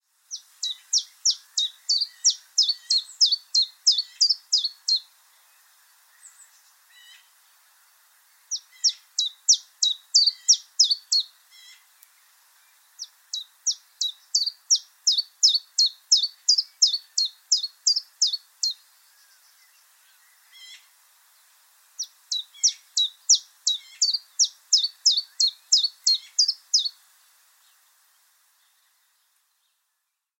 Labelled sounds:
Common Chiffchaff (Phylloscopus collybita)
- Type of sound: song
- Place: Handschuhsheimer Feld, (near Heidelberg), Baden-Württemberg, Germany
- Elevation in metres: 110
- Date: 2021-03-28 11:07